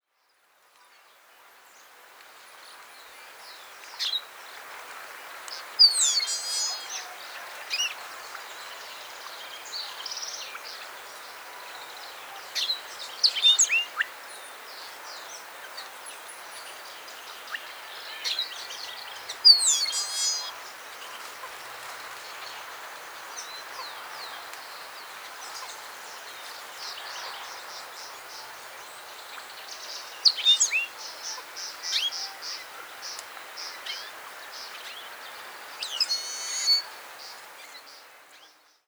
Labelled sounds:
Yellow-winged Blackbird (Agelasticus thilius)
- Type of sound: call, song
- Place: Estero San Sebastián, San Antonio, Región de Valparaíso, Chile
- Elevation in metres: 10
- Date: 2017-08-01 17:00